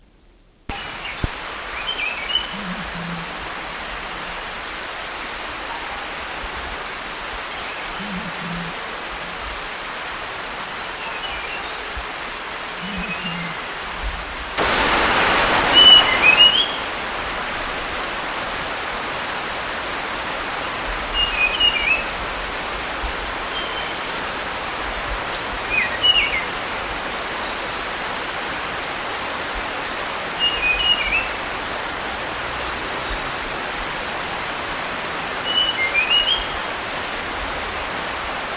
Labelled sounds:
Sulawesi Blue Flycatcher (Cyornis omissus)
- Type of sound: song
- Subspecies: omissus
- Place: Sulawesi; Lore Lindu NP, Kamarora, Indonesia
- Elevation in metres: 650
- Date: 2000-04-07